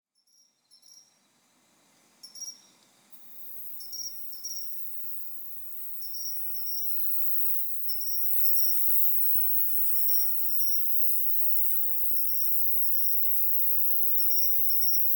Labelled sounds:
Ruspolia lineosa
- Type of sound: calling song
- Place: Tianlin Community, Shanghai, China
- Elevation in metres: 10
- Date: 2023-08-17 00:09